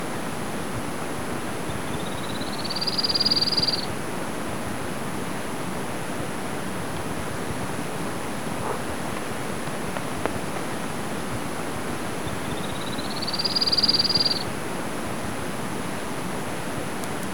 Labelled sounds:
Eye-ringed Thistletail (Asthenes palpebralis)
- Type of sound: song
- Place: Comas, Huancayo, Peru
- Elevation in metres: 3200
- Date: 2003-04-24 9:00